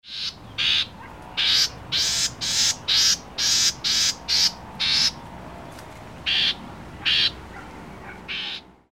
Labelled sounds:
Common Whitethroat (Curruca communis)
- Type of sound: alarm call
- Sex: female
- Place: Mannheim, Karlsruhe, Baden-Württemberg, Germany
- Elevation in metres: 90
- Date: 2015-06-14 08:40
- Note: Alarm calls of a female Whitethroat leading fledged immatures through some thornbushes on the banks of the rhine. Recording Equipment: Sennheiser ME 67, Sound devices 702